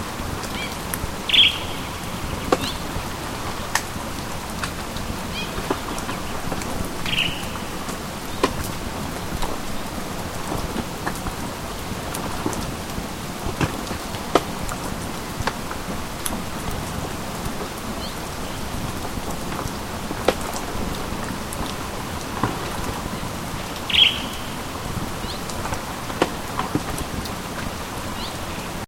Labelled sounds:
Orange-cheeked Honeyeater (Oreornis chrysogenys)
- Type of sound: call